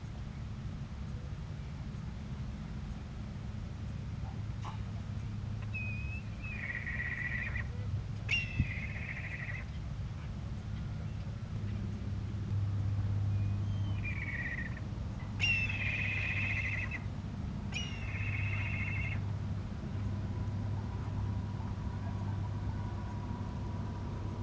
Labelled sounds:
Black Kite (Milvus migrans)
- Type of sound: call
- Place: Aljarafe (near Aznalcázar), Sevilla, Andalucía, Spain
- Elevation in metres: 0
- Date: 2018-08-07 07:22